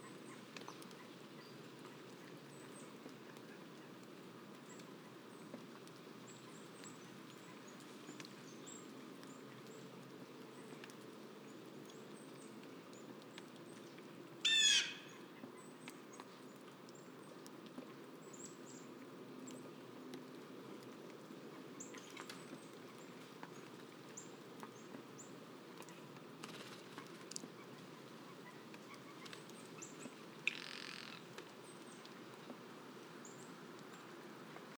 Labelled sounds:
Blue Jay (Cyanocitta cristata)
- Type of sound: call